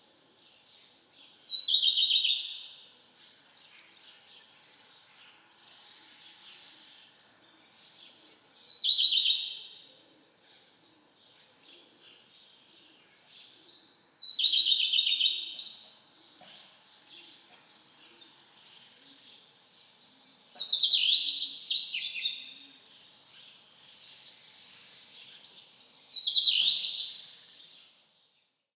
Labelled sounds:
Common Redstart (Phoenicurus phoenicurus)